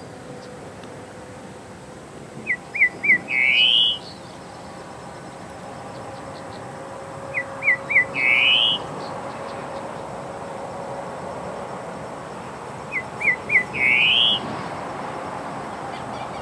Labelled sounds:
Blue-grey Saltator (Saltator coerulescens)
- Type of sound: song